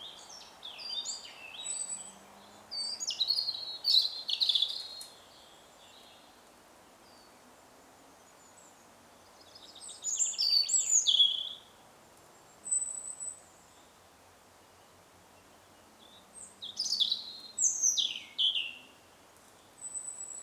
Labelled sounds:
European Robin (Erithacus rubecula)
- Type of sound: song